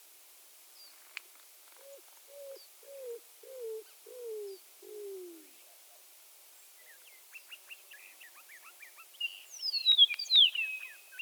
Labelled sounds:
Eastern Meadowlark (Sturnella magna)
- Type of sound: song